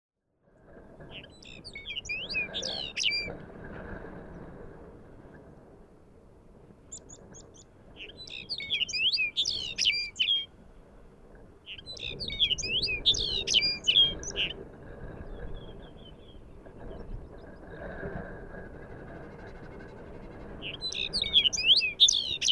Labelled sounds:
Lapland Longspur (Calcarius lapponicus)
- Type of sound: song
- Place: Tynset, Hedmark, Norway
- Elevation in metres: 950
- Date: 2014-05-28 08:00
- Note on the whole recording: Recorded on a windy day